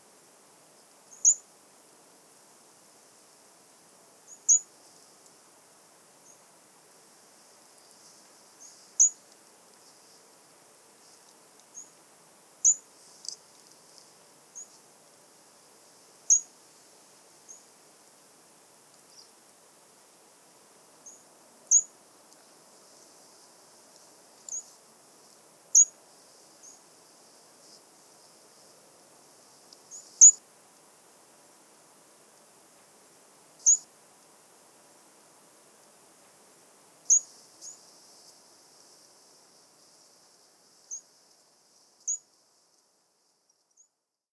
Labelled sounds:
Buffy Helmetcrest (Oxypogon stuebelii)
- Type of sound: call